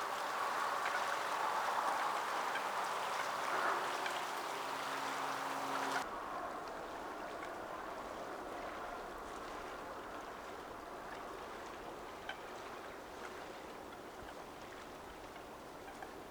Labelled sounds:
American Coot (Fulica americana)
- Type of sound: call